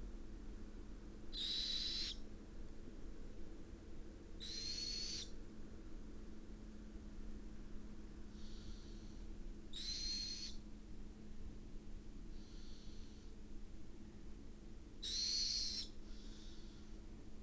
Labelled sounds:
Little Owl (Athene noctua)
- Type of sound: call